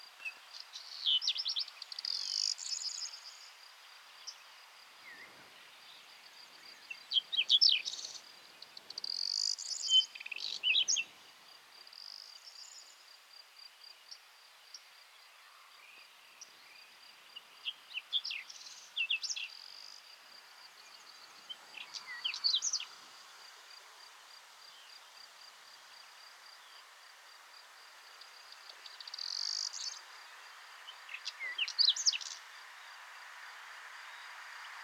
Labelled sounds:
Whinchat (Saxicola rubetra)
- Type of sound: song
- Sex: male
- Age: adult
- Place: Dry grassland NW of Stolpe, Germany
- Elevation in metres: 40
- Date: 2023-05-26 08:55